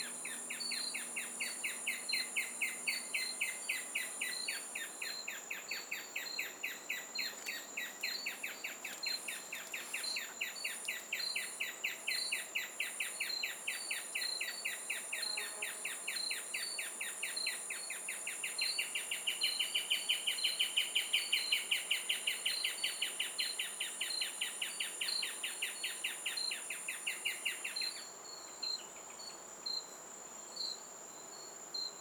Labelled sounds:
Cocoa Woodcreeper (Xiphorhynchus susurrans)
- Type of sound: song